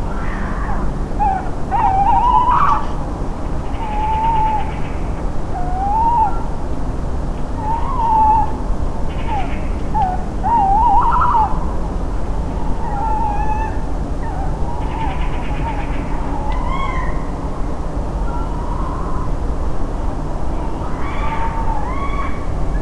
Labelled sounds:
Tawny Owl (Strix aluco)
- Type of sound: nocturnal flight call